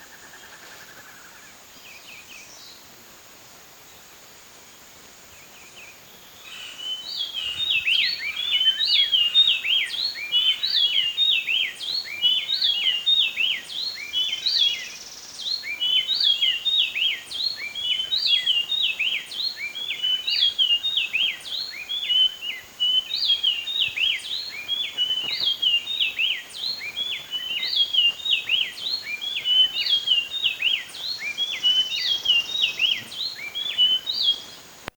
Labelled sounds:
Spot-breasted Wren (Pheugopedius maculipectus)